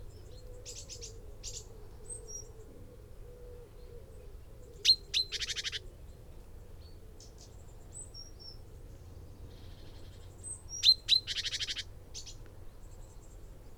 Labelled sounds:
Great Tit (Parus major)
- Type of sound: call
- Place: Ryedale District (near Helperthorpe), North Yorkshire, England, United Kingdom
- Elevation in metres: 80
- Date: 2017-08-27 08:15